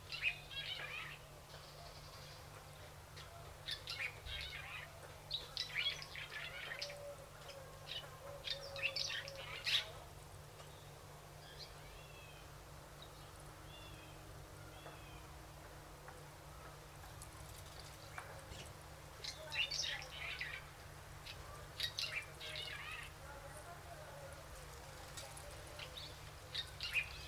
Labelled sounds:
Red-rumped Swallow (Cecropis daurica)